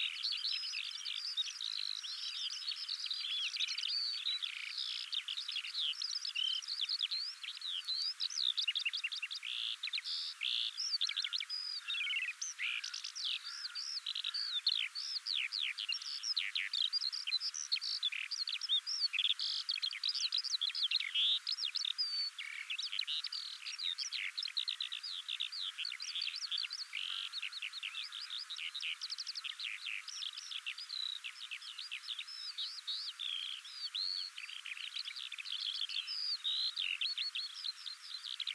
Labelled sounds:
Eurasian Skylark (Alauda arvensis)
- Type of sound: song